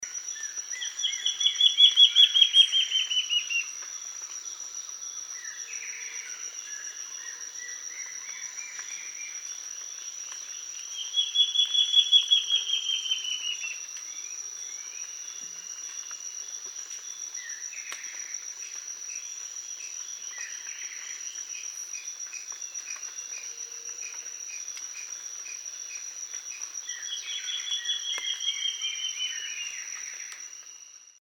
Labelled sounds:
Black-faced Antbird (Myrmoborus myotherinus)
- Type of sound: song
- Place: Borba, Amazonas, Brazil
- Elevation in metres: 30
- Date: 2004-08-15 06:13
- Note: Scrub on edge of terra firme forest